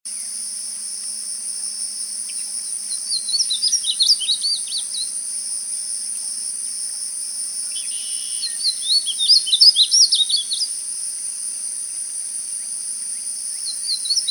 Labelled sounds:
Painted Bunting (Passerina ciris)
- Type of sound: song
- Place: Richfield River Silt area, East Baton Rouge Parish, LA, United States
- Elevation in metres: 30
- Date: 2012-05-27 8:15
- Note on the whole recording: Agitated response to playback from an adult male perched about 8m up in Salix in riparian habitat. Frequently adopted aggresive posture with cocked tail, wings fluttering. Immediately after playback, the bird had approached very close, even landing on the ground, using the aggressive posturing. Natural singing would have longer pauses between songs